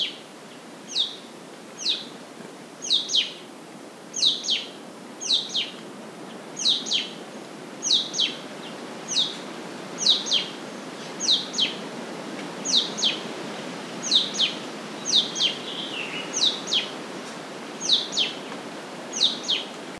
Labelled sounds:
Mountain Bulbul (Ixos mcclellandii)
- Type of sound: song